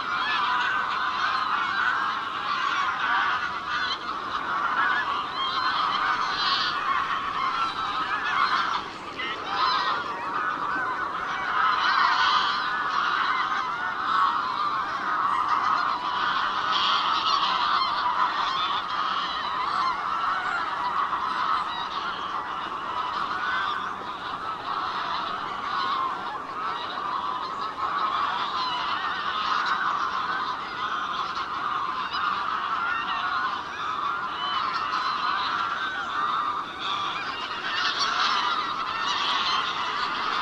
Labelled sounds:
Greylag Goose (Anser anser)
- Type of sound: call